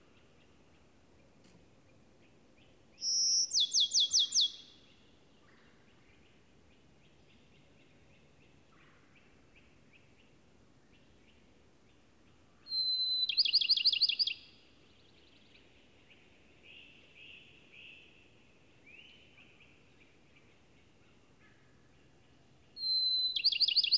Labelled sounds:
Bachman's Sparrow (Peucaea aestivalis)
- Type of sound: song
- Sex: male
- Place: Wright Lake, Franklin Co., FL, United States
- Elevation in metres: 10
- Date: 2018-04-17 07:30
- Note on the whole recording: Male singing from longleaf pine tree about 40 feet above ground. No modification. This is the same bird as XC411727, XC411465, XC411727